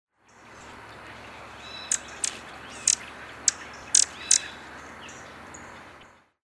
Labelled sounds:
Buff-bellied Hummingbird (Amazilia yucatanensis)
- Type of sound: flight call
- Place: Estero Llano Grande SP, Weslaco, Hidalgo County, Texas, United States
- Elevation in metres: 20
- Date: 2017-12-17 11:51
- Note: at hummingbird feeder